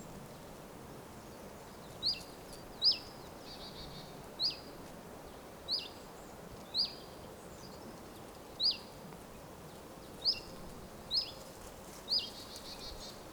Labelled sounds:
Common Chiffchaff (Phylloscopus collybita)